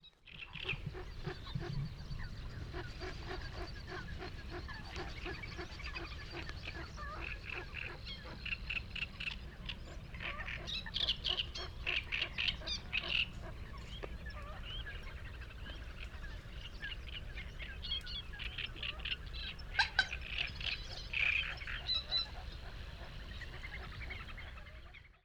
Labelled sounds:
Red-crested Pochard (Netta rufina)
- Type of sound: call, flight call
- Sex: female, male
- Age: adult
- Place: Campo de San Juan (near Alcázar de San Juan), Ciudad Real, Castile-La Mancha, Spain
- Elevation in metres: 650
- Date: 2022-04-15 10:00
- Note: Ducks flying arriving at the lagoon. Habitat: La Veguilla lagoon